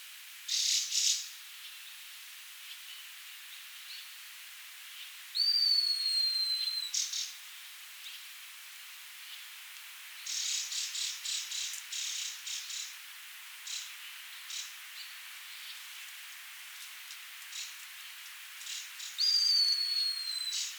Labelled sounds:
Patagonian Tyrant (Colorhamphus parvirostris)
- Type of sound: call